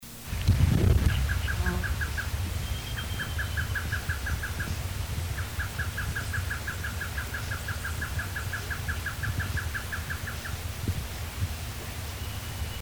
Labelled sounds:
Blackish Tapaculo (Scytalopus latrans)
- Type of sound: song
- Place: Zamora-Chinchipe: Cerro Plateado camp 2, Ecuador
- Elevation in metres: 2150
- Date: 2012-08-22 07:00